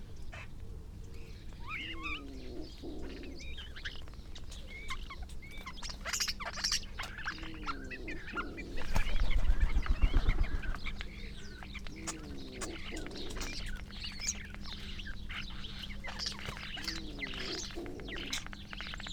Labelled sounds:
Common Starling (Sturnus vulgaris)